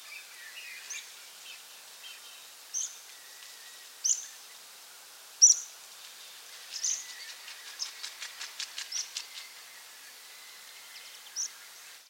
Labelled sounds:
European Rock Pipit (Anthus petrosus)
- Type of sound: call
- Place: Vardø kommune, Finnmark, Norway
- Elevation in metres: 0
- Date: 2019-08-23 09:00
- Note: rock pipit (Anthus petrosus) or meadow pipit (Anthus pratensis) or ?